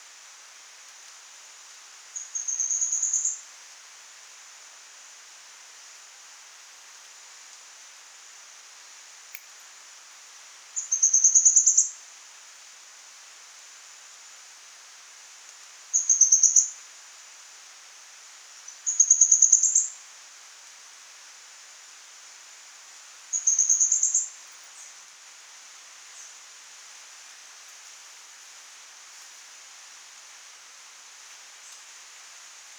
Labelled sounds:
Plain Xenops (Xenops minutus)
- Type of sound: song